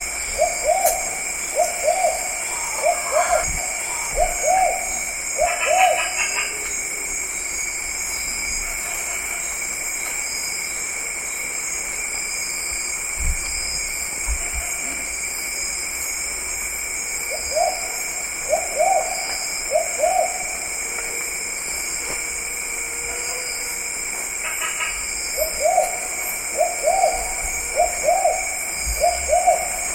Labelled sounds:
Great Cuckoo-Dove (Reinwardtoena reinwardti)
- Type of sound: song
- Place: Weda, Central Halmahera, North Maluku, Indonesia
- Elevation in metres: 80
- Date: 2014-09-23 10:30